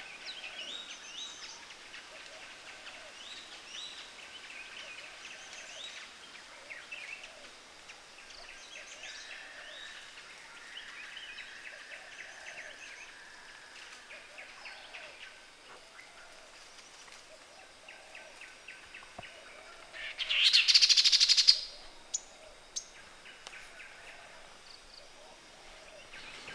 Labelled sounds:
Chestnut-capped Babbler (Timalia pileata)
- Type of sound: call